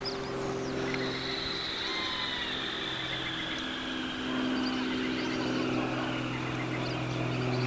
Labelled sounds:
Rusty-flanked Crake (Laterallus levraudi)
- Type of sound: song
- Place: Bachaquero, Venezuela
- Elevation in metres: 10
- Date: 2011-03-15